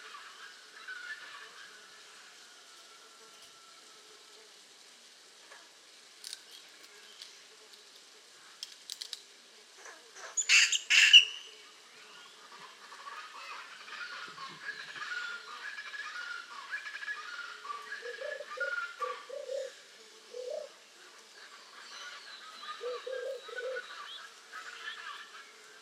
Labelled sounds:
Russet-crowned Motmot (Momotus mexicanus)
- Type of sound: call